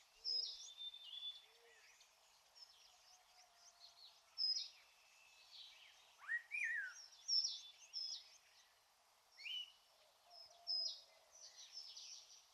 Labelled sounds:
Grey-sided Laughingthrush (Pterorhinus caerulatus)